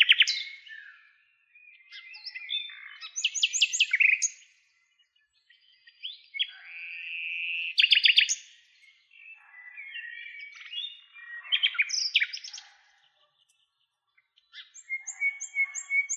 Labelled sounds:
Common Nightingale (Luscinia megarhynchos)
- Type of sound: song